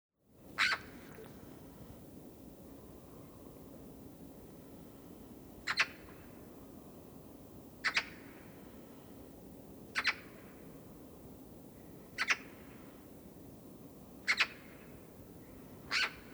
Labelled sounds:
Eurasian Magpie (Pica pica)
- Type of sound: call
- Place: Høsbjør, Ringsaker, County of Hedmark, Norway
- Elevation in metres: 150
- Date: 2019-01-12 13:16